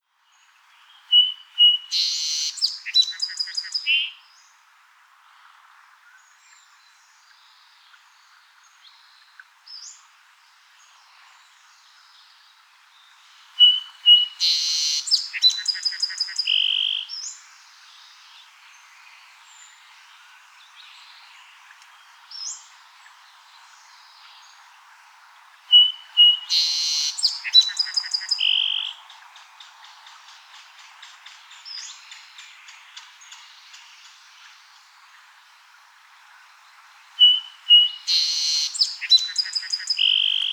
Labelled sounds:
Song Sparrow (Melospiza melodia)
- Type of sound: song
- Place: Atascadero, California, Cerro Alto Campground, United States
- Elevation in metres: 320
- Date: 2013-04-06 7:40